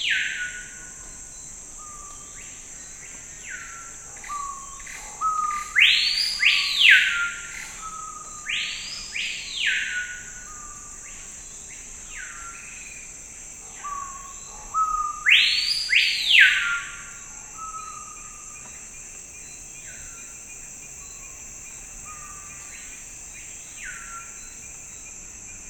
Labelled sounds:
Screaming Piha (Lipaugus vociferans)
- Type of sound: song